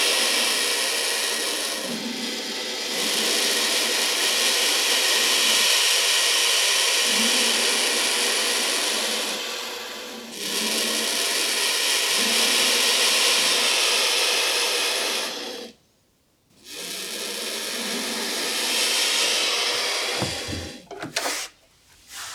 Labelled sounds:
Turkey Vulture (Cathartes aura)
- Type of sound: call